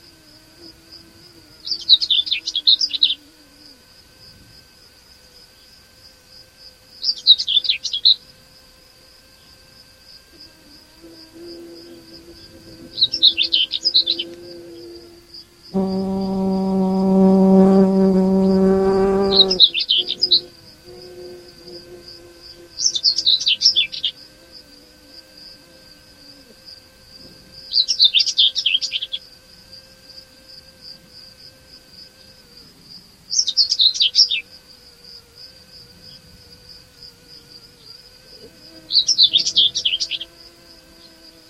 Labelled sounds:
Common Whitethroat (Curruca communis)
- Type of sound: song